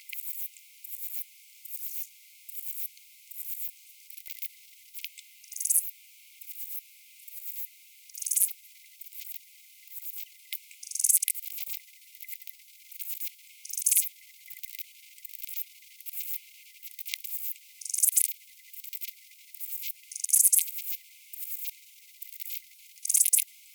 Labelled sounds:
Zapatero's Saddle Bush-cricket (Albarracinia zapaterii)
- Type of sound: calling song
- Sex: male
- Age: adult
- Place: Teruel, Sierra de Penaroya, Spain
- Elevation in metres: 1900
- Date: 1980-09-10 14:00
- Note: Filename: edza8019.wav; light: sun; tape no.: U19/80r; oder CH2033, CH2038,CH2039; im Hintergrund Ephipppigerida areolaria